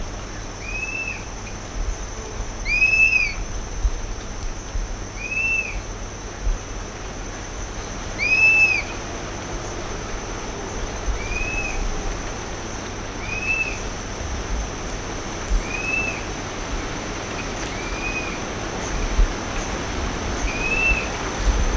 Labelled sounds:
Dusky-capped Flycatcher (Myiarchus tuberculifer)
- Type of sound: call
- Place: Bilsa Research Station, Ecuador
- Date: 2002-09-08 11:45
- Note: Perch height 8 m. Distance to mike: 15 m. eight calls. Habitat: Evergreen foothill forest, . Ref: EC05A315